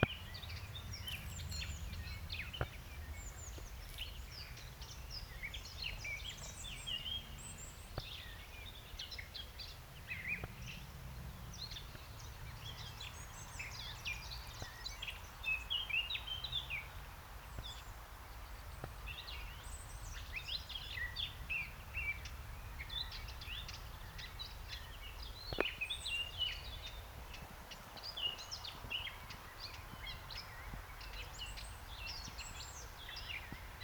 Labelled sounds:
European Robin (Erithacus rubecula)
- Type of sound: song
- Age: adult
- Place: Baix Llobregat (near Sant Boi de Llobregat), Barcelona, Catalunya, Spain
- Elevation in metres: 40
- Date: 2020-02-16 08:00